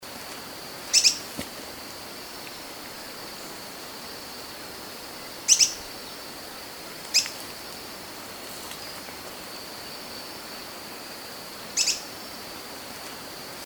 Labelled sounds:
White-throated Spadebill (Platyrinchus mystaceus)
- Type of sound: call
- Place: Bio Reserva Karadya, General Manuel Belgrano, Misiónes, Argentina
- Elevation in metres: 300
- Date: 2018-10-22 09:30